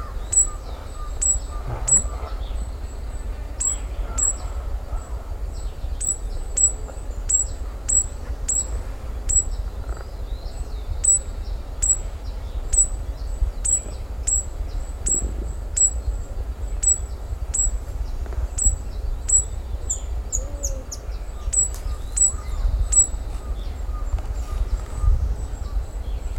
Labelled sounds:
White-bellied Hummingbird (Elliotomyia chionogaster)
- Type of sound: song